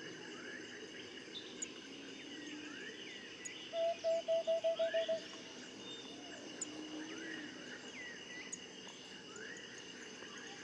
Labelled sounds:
Yellow-spotted Barbet (Buccanodon duchaillui)
- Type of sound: song